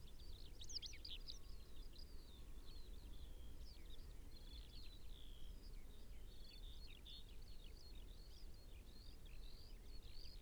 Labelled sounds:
Eurasian Skylark (Alauda arvensis)